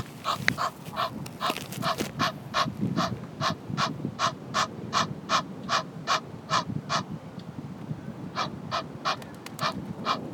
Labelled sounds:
Egyptian Goose (Alopochen aegyptiaca)
- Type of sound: call